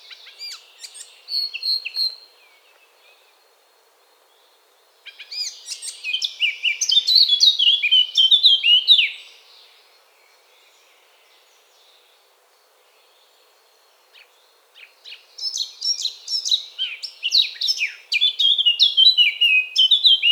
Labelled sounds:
Eurasian Blackcap (Sylvia atricapilla)
- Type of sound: song